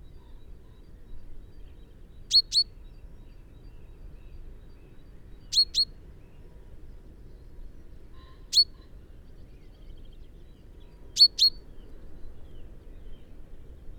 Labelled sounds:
Common Chaffinch (Fringilla coelebs)